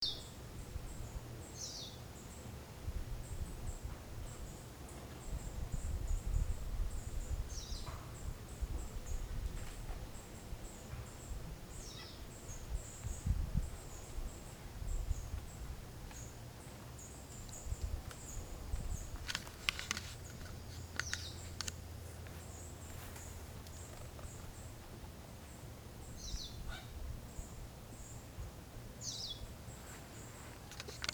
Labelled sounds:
Painted Whitestart (Myioborus pictus)
- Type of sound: call
- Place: Montaña de Izopo, Francisco Morazán, Honduras
- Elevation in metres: 1600
- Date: 2016-06-18 07:30